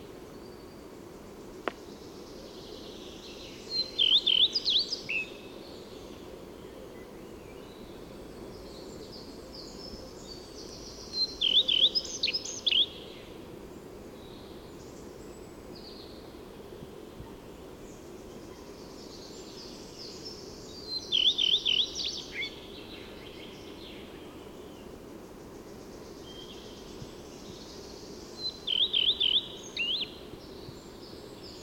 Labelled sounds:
Common Redstart (Phoenicurus phoenicurus)
- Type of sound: song